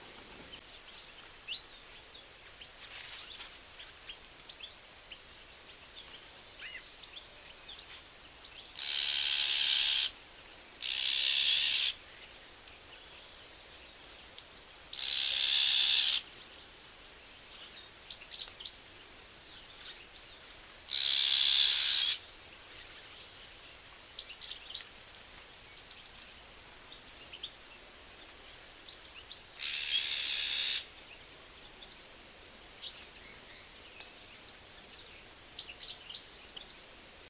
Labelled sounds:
Iberian Magpie (Cyanopica cooki)
- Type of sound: call